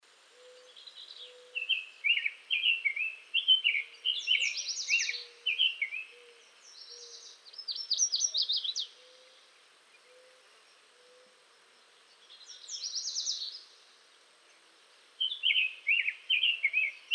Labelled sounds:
Summer Tanager (Piranga rubra)
- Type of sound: song
- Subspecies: cooperi
- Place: San Bernardino National Wildlife Refuge, Cochise County, Arizona, United States
- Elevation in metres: 1100
- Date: 2015-04-30 10:23
- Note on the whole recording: not seen; singing from crown of a cottonwood tree; Individual No 2 recorded on this date